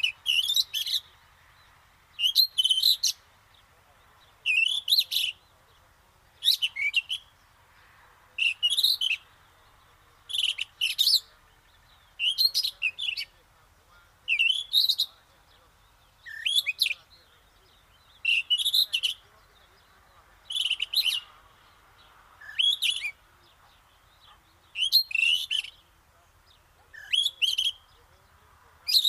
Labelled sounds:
Rufous-tailed Scrub Robin (Cercotrichas galactotes)
- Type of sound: song